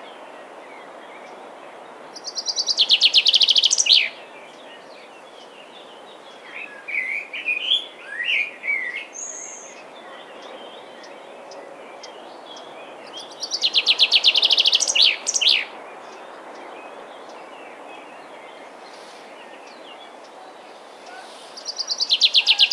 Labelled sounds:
Common Chaffinch (Fringilla coelebs)
- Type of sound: song